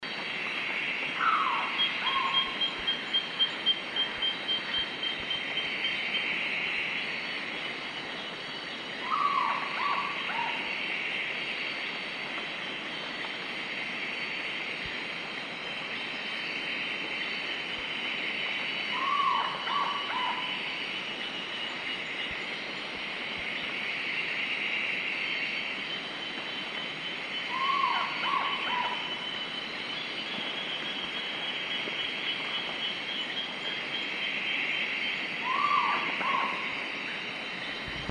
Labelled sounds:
Moluccan Owlet-nightjar (Aegotheles crinifrons)
- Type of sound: song
- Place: Buli Road, East Halmahera, North Maluku, Indonesia
- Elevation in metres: 470
- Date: 2014-08-22 19:06